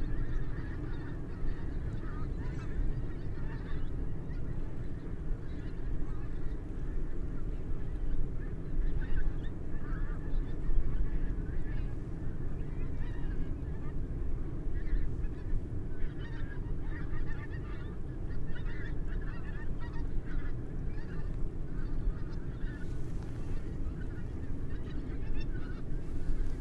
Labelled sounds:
Pink-footed Goose (Anser brachyrhynchus)